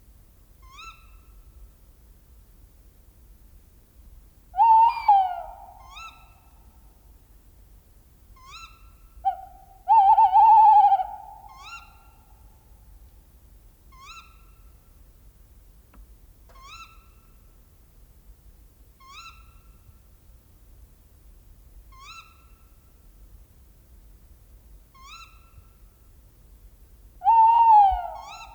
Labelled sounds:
Tawny Owl (Strix aluco)